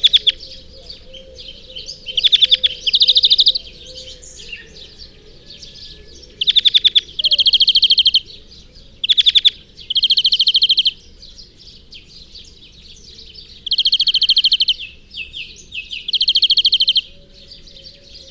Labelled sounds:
European Greenfinch (Chloris chloris)